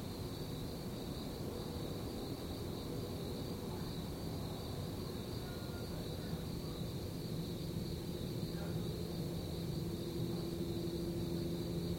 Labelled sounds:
Great Horned Owl (Bubo virginianus)
- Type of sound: begging call